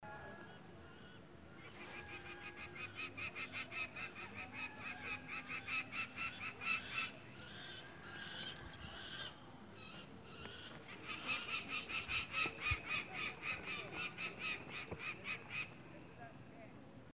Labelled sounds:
Peregrine Falcon (Falco peregrinus)
- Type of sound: begging call, flight call
- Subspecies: cassini
- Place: Provincia de Cañar, Ecuador
- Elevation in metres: 2600
- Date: 2019-10-13 10:00
- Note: An adult individual arrives with a prey to feed chicks in the nest. before reaching the nest, he emits these calls while 2 other adult individuals and climbers fly near the nest